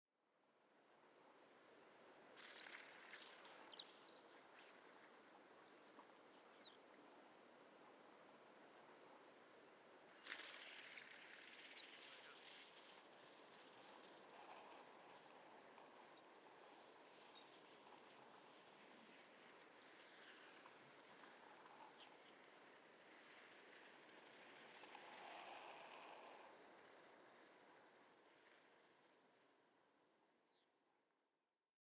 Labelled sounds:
Horned Lark (Eremophila alpestris)
- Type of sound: call
- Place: Hornborgasjön, Västra Götaland County, Sweden
- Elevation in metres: 120
- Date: 2017-01-29 12:38